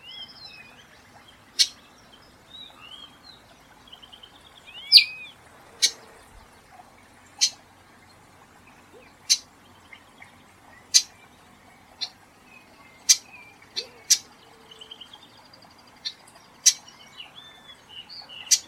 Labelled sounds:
Chestnut-capped Blackbird (Chrysomus ruficapillus)